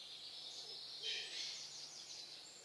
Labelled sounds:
Golden Pheasant (Chrysolophus pictus)
- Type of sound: song
- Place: Fluke Hall, Pilling, Fylde, Lancashire, England, United Kingdom
- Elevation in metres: 0
- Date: 2013-05-19 10:00
- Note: Recorded using a Sony HDR-CX105 camcorder. Edited using Audacity; high pass filter